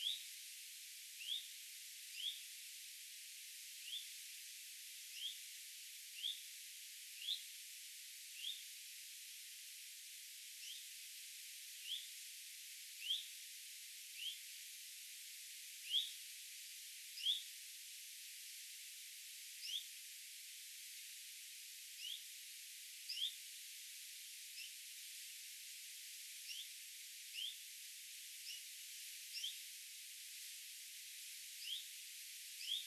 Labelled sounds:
Common Chiffchaff (Phylloscopus collybita)
- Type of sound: call